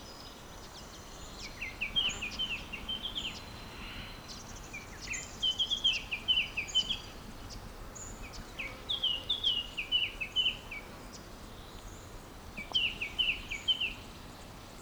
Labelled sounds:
White-browed Scrub Robin (Cercotrichas leucophrys)
- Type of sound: call